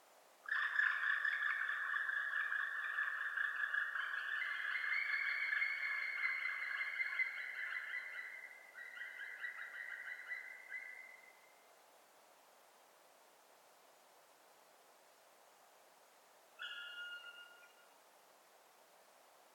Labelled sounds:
Black Woodpecker (Dryocopus martius)
- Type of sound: flight call, song, tapping
- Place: Stolowe Mts. NP, Gmina Radków (near Radków), Powiat kłodzki, Województwo dolnośląskie, Poland
- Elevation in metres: 650
- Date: 2022-03-15 14:05